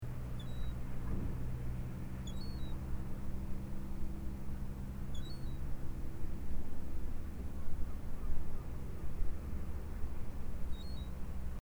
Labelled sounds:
Iceland Gull (Larus glaucoides)
- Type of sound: call
- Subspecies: glaucoides
- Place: Shetland Islands, Scotland, United Kingdom
- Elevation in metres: 0
- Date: 2021-03-05 11:00
- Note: Series of four calls from one of three first-winters present; the calls are plaintive and high-pitched; each call was accompanied by an upward tilt of the head. The birds were resting on a breakwater